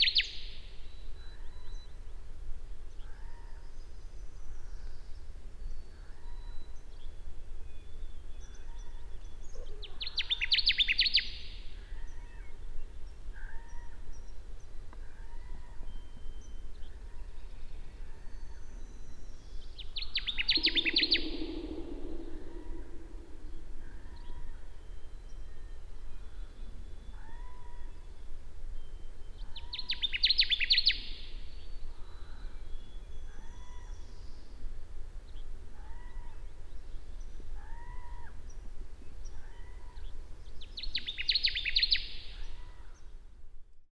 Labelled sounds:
Connecticut Warbler (Oporornis agilis)
- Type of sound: song